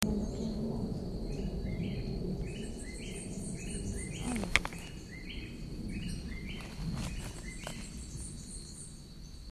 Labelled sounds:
Grey-breasted Wood Wren (Henicorhina leucophrys)
- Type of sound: call
- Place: Laguna de Pedro Palo, Cundinamarca, Colombia
- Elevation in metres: 1750
- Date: 2009-10-13 12:00